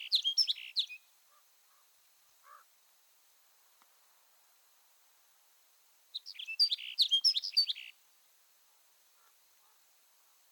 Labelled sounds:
Bell's Sparrow (Artemisiospiza belli)
- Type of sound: song